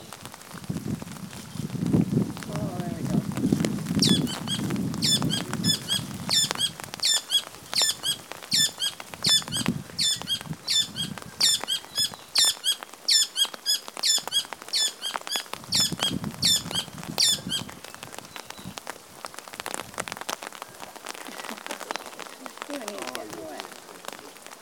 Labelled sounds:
South Island Saddleback (Philesturnus carunculatus)
- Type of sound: song